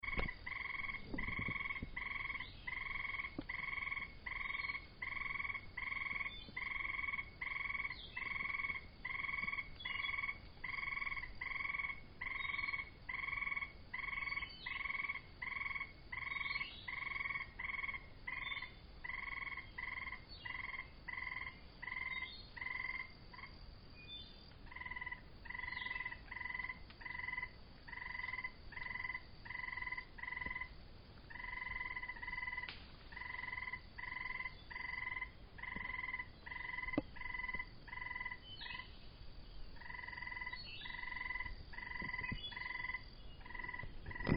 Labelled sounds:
Tatama Tapaculo (Scytalopus alvarezlopezi)
- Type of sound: call
- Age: adult
- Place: Area natural el sutu Mistrato, Risaralda, Colombia
- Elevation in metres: 1800
- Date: 2021-04-05 11:30